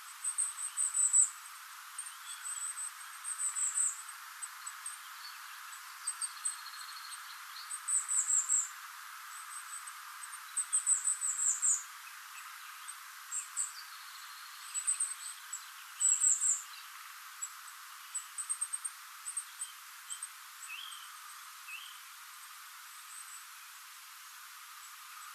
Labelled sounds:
Long-tailed Tit (Aegithalos caudatus)
- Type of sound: call
- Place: augsburg-siebentischwald-ehem. behringer hof, Germany
- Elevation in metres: 500
- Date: 2017-03-11 08:30